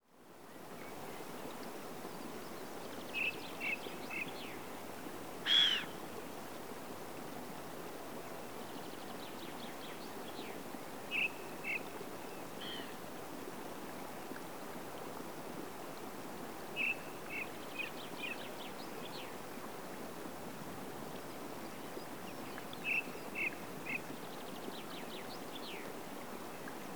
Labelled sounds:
Ring Ouzel (Turdus torquatus)
- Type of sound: song
- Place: Gemeinde Sonntag (near Raggal), Bludenz District, Vorarlberg, Austria
- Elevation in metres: 1600
- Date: 2022-05-02 09:30